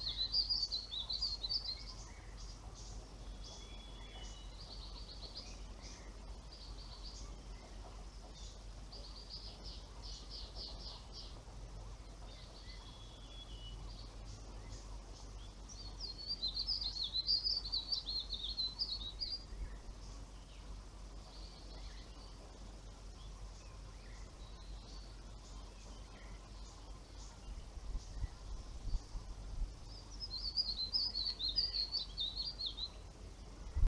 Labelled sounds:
Verditer Flycatcher (Eumyias thalassinus)
- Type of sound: song